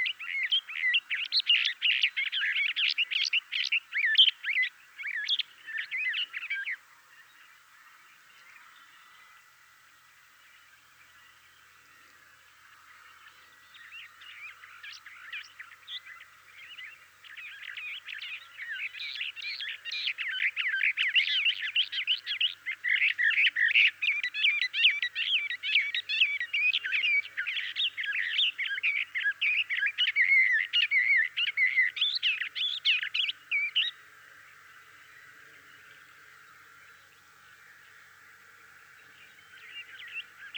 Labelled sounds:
Bendire's Thrasher (Toxostoma bendirei)
- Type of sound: song